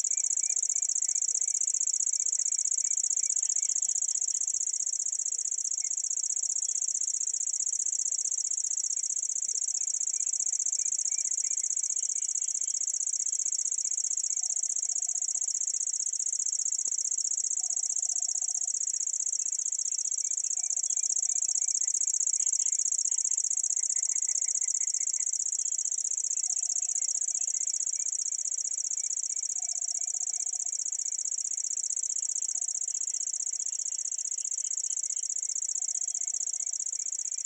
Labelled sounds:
Lanceolated Warbler (Locustella lanceolata)
- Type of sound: song